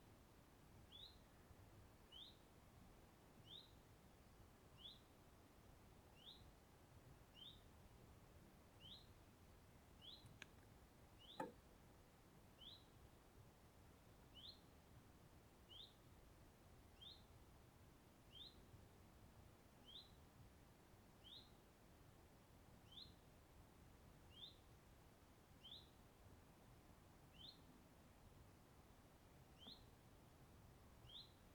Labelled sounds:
Common Chiffchaff (Phylloscopus collybita)